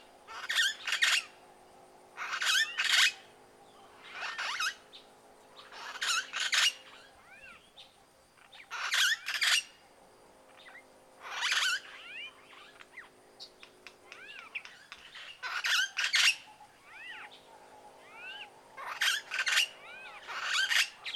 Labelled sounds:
Long-tailed Glossy Starling (Lamprotornis caudatus)
- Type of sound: call, song
- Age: adult
- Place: Kataba1 (near Abéné), Bignona, Ziguinchor Region, Senegal
- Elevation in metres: 0
- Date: 2023-12-10 10:00
- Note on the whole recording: 4 birds calling while moving on the canopy. Not edited record